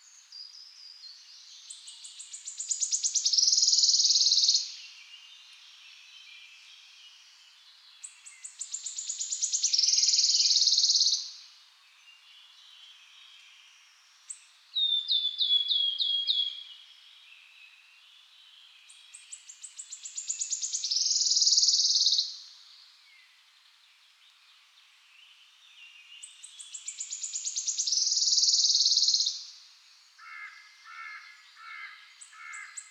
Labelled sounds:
Wood Warbler (Phylloscopus sibilatrix)
- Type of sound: song